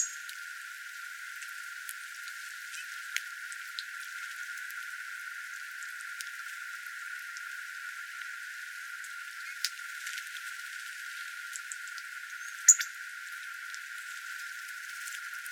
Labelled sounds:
Hawfinch (Coccothraustes coccothraustes)
- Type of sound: call